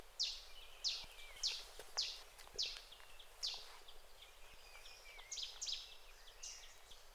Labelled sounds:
Rufescent Prinia (Prinia rufescens)
- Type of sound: call
- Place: Doi Ang Khang, North Western Thailand, Thailand
- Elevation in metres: 1400
- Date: 2023-11-08 07:30